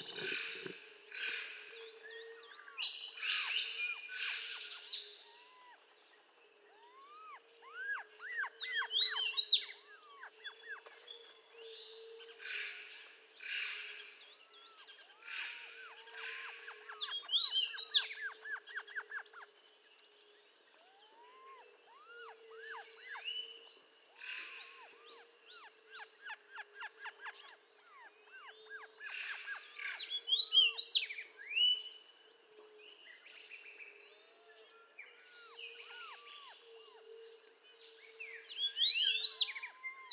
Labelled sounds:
Citreoline Trogon (Trogon citreolus)
- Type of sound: song